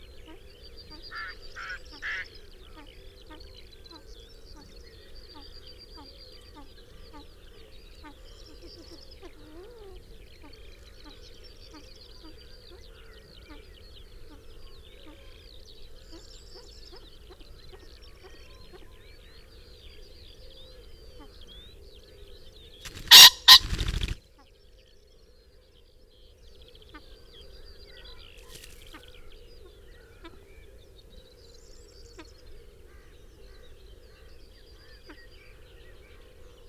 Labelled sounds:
Common Pheasant (Phasianus colchicus)
- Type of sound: call
- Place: Ryedale District (near Helperthorpe), North Yorkshire, England, United Kingdom
- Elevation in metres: 80
- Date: 2018-05-07 05:38